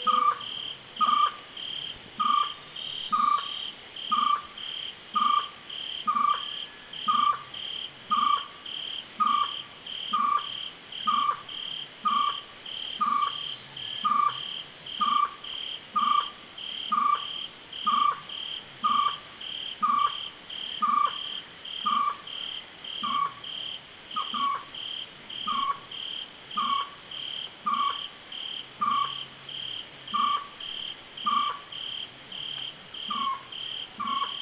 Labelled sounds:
Chestnut-headed Crake (Rufirallus castaneiceps)
- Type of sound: song